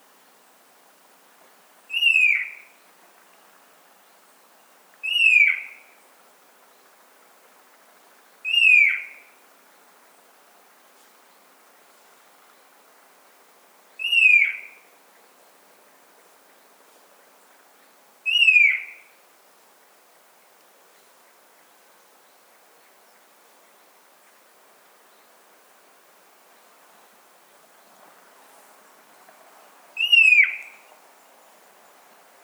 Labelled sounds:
Ocellated Tapaculo (Acropternis orthonyx)
- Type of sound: call